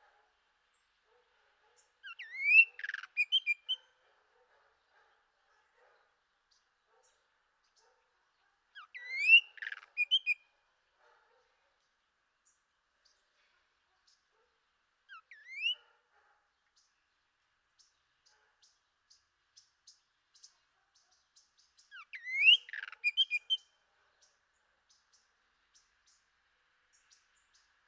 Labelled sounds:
Blue Mockingbird (Melanotis caerulescens)
- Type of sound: song